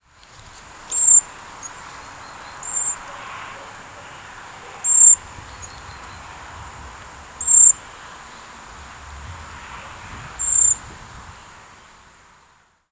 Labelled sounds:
Eurasian Treecreeper (Certhia familiaris)
- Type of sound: call
- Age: adult
- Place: Viborg, Viborg Municipality, Central Denmark Region, Denmark
- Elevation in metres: 40
- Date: 2023-02-18 09:26
- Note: Bird calling while foraging in a larch. Low frequency reduction through EQ to mitigate wind noise